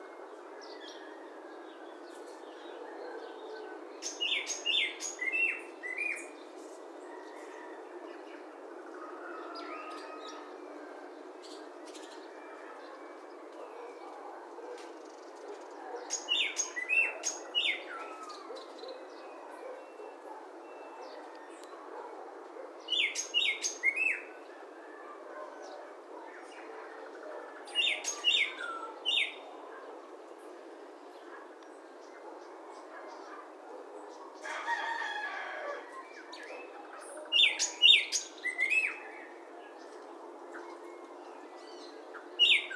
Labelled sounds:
Blue Mockingbird (Melanotis caerulescens)
- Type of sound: song